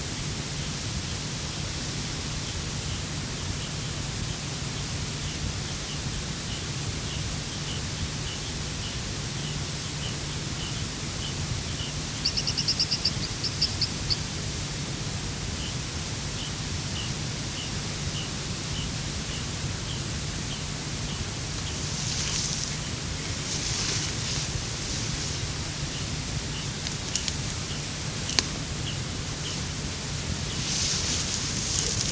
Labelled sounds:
Vilcabamba Tapaculo (Scytalopus urubambae)